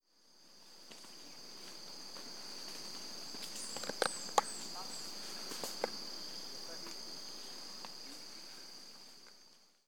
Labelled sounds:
Grauer's Broadbill (Pseudocalyptomena graueri)
- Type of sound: call
- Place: Bwindi Impenetrable National Park, Kabale, Western Region, Uganda
- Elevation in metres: 2200
- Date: 2018-08-05 12:43
- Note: Family group. Kept calling to each other